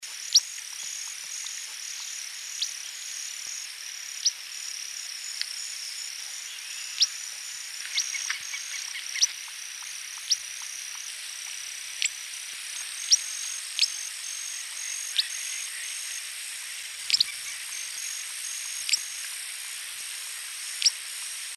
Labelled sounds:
White-headed Marsh Tyrant (Arundinicola leucocephala)
- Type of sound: call
- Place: Serra do Ouro, Estação Ecológica de Murici, Murici, Alagoas, Brazil
- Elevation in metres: 220
- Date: 2002-10-07 10:20
- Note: DCB 425-5, male and female near the nest